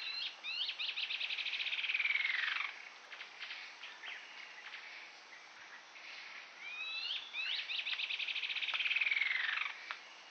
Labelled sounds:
Bluish-slate Antshrike (Thamnomanes schistogynus)